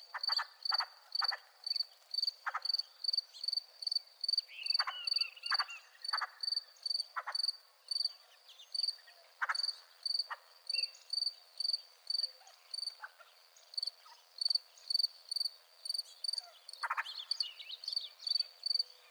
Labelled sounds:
Curve-billed Thrasher (Toxostoma curvirostre)
- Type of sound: call